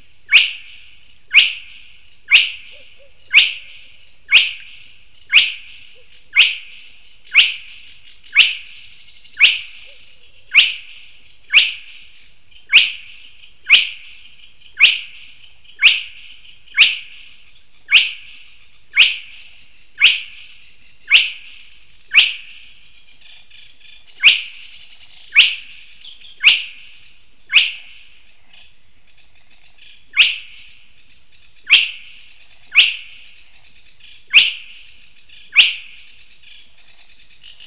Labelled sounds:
Spotted Crake (Porzana porzana)
- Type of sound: song